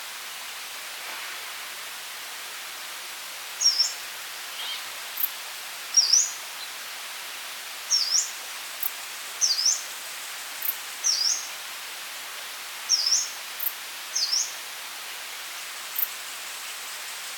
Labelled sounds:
Yellow-browed Warbler (Phylloscopus inornatus)
- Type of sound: call
- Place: Äskatorp, Kungsbacka Municipality, Hallands län, Sweden
- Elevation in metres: 10
- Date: 2021-10-05 13:00